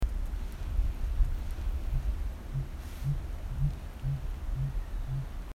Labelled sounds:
Sooty Grouse (Dendragapus fuliginosus)
- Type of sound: song
- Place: WALKING TRAILS (near Mammoth Lakes), Mono County, California, United States
- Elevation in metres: 2600
- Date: 2022-05-29 07:00